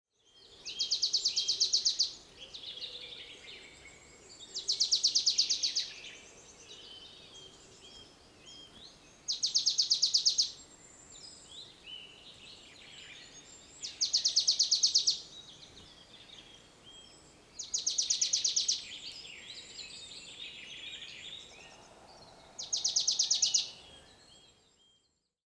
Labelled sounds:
Marsh Tit (Poecile palustris)
- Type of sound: song
- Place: Le Bousquet, Aude, Occitanie, France
- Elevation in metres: 1400
- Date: 2024-03-17 07:15
- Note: ls14 + stereo clippy em272